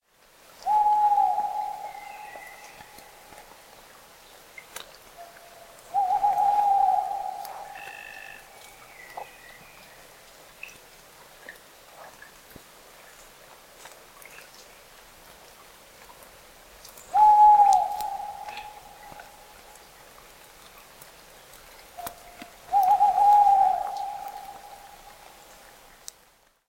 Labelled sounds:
Tawny Owl (Strix aluco)
- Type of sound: song
- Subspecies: aluco
- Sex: male
- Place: Tarvaala, Laukaa, Central Finland, Finland
- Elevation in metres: 90
- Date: 2010-04-03 07:00